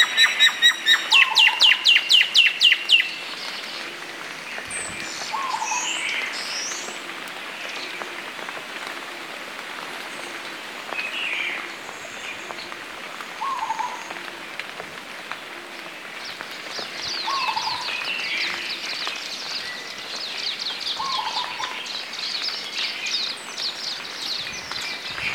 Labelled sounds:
Common Myna (Acridotheres tristis)